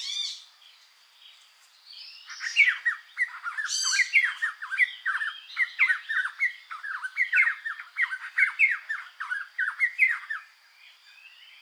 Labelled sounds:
Rufous-backed Wren (Campylorhynchus capistratus)